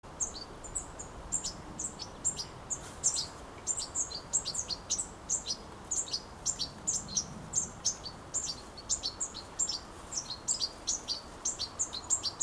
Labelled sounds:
European Goldfinch (Carduelis carduelis)
- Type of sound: call, family group-call
- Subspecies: volgensis
- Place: Viktoriya, gorod Cheboksary, Chuvashia, Russian Federation
- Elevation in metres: 120
- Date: 2019-06-27 08:00